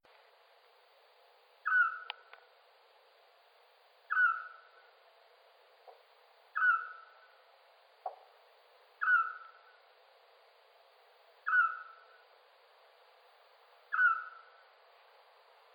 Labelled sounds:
Eurasian Scops Owl (Otus scops)
- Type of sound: song
- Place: Esslingen (near Aichwald), Stuttgart, Baden-Württemberg, Germany
- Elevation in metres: 460
- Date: 2017-06-01 20:00